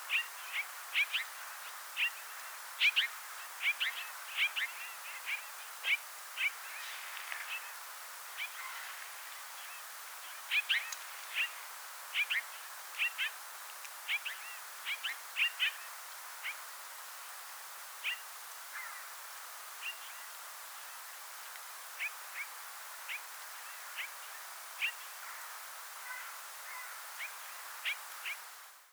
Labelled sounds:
White-winged Grosbeak (Mycerobas carnipes)
- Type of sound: call
- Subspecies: carnipes
- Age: adult
- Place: Yushu, Qinghai, China
- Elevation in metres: 4800
- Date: 2018-08-26 12:00